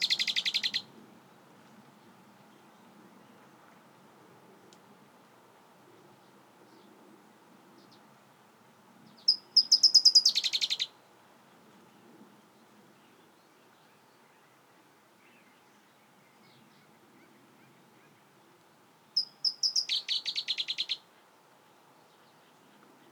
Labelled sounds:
California Towhee (Melozone crissalis)
- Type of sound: song